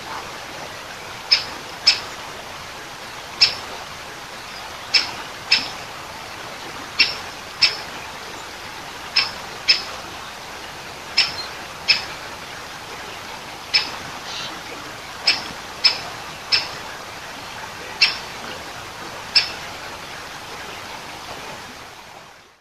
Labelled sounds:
Great Spotted Woodpecker (Dendrocopos major)
- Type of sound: call